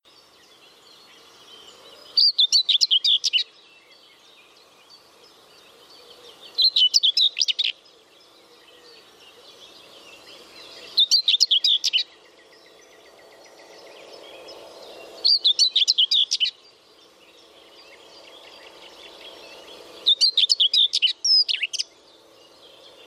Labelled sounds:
Common Whitethroat (Curruca communis)
- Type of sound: song
- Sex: male
- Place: Arrondissement de Reims (near Val-de-Vesle), Marne, Grand Est, France
- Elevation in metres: 90
- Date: 2022-05-22 09:00